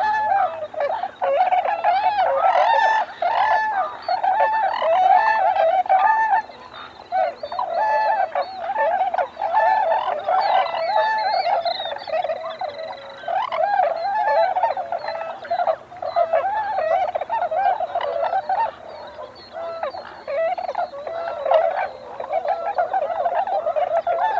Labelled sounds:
Tundra Swan (Cygnus columbianus)
- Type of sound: call